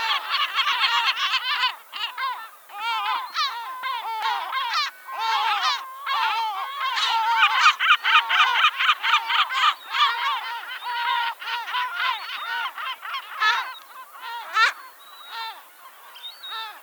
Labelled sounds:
Lesser Black-backed Gull (Larus fuscus)